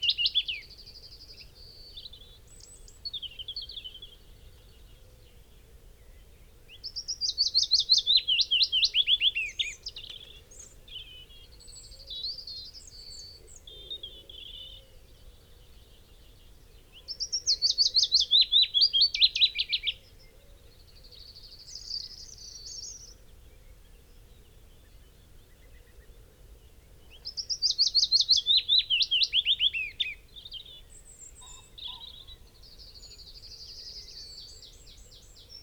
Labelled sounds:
Willow Warbler (Phylloscopus trochilus)
- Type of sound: song